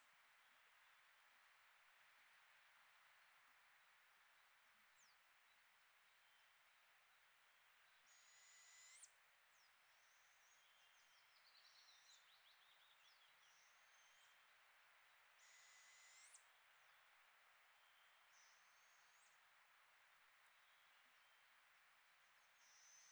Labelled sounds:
Northern Hawk-Owl (Surnia ulula)